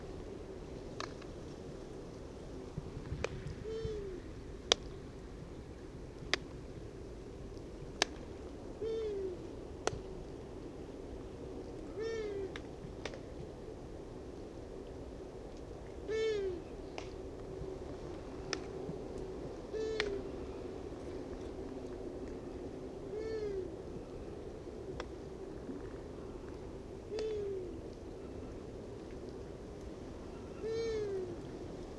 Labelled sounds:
Long-eared Owl (Asio otus)
- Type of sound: flight call, song, wing clapping
- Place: Villepreux, Yvelines, Île-de-France, France
- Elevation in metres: 80
- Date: 2020-04-01 02:30